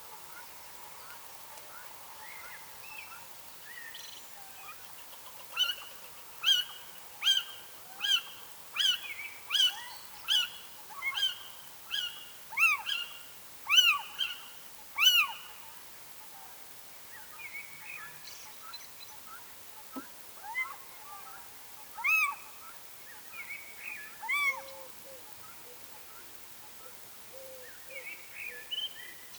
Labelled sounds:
Little Owl (Athene noctua)
- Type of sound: flight call
- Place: Faumont, Nord, Hauts-de-France, France
- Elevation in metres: 40
- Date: 2020-03-18 18:30